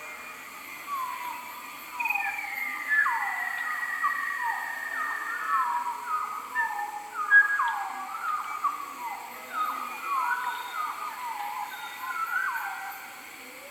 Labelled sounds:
Red-breasted Paradise Kingfisher (Tanysiptera nympha)
- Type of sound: song